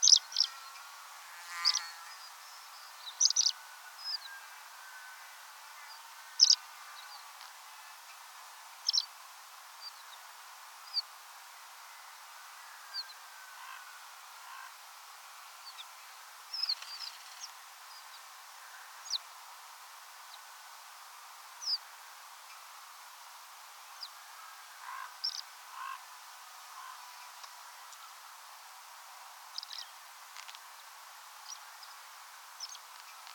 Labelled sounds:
Horned Lark (Eremophila alpestris)
- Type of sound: call